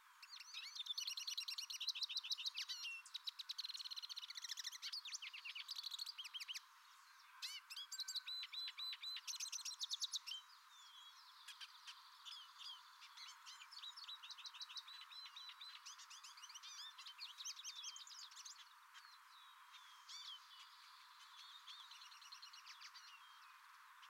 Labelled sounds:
Yellow-rumped Siskin (Spinus uropygialis)
- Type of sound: song